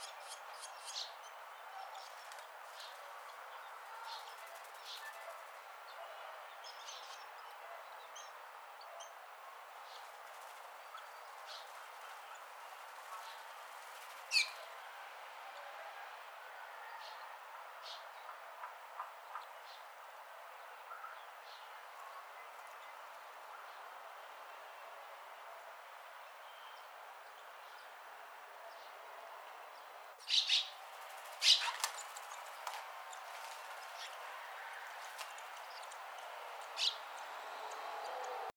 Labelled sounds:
Chestnut-collared Swallow (Petrochelidon rufocollaris)